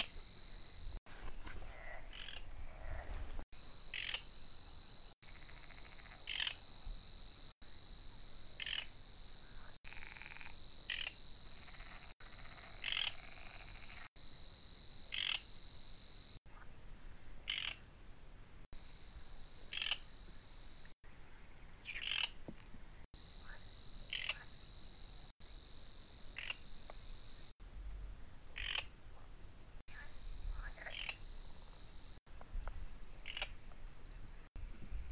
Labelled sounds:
Baillon's Crake (Zapornia pusilla)
- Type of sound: call